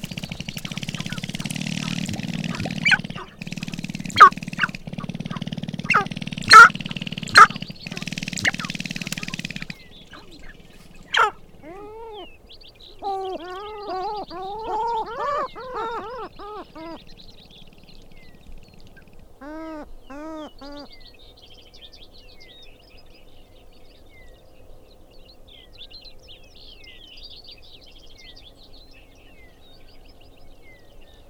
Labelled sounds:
Sharp-tailed Grouse (Tympanuchus phasianellus)